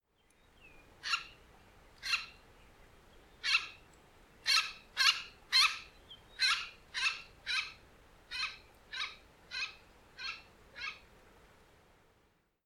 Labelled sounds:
Common Snipe (Gallinago gallinago)
- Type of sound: flight call
- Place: Älgnäs, Skellefteå Municipality, Västerbottens län, Sweden
- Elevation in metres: 20
- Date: 2020-05-15 05:30